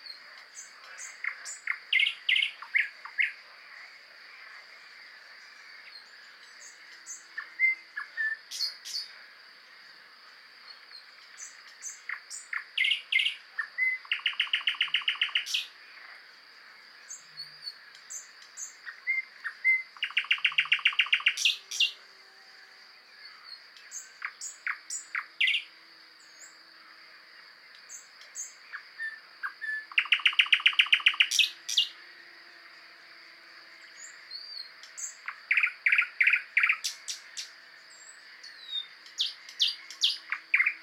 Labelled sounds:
Thrush Nightingale (Luscinia luscinia)
- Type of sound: song